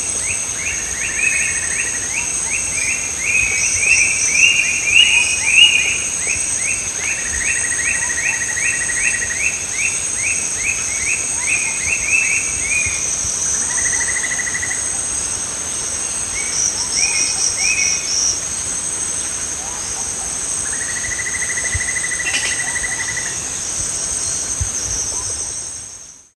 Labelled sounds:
White-necked Puffbird (Notharchus hyperrhynchus)
- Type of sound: song